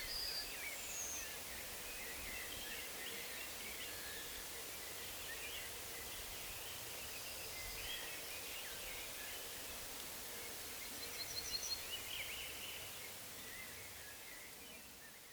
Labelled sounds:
Yellowhammer (Emberiza citrinella)
- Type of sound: song